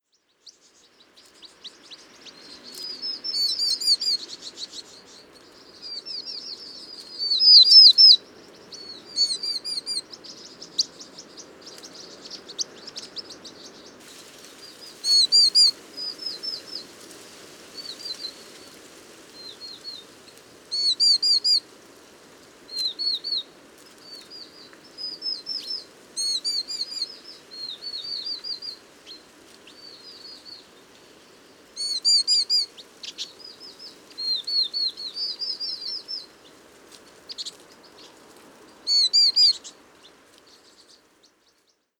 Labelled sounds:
Vinous-throated Parrotbill (Sinosuthora webbiana)
- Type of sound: call, song
- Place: Biandronno, Varese, Lombardia, Italy
- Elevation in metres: 240
- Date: 2015-01-04 12:00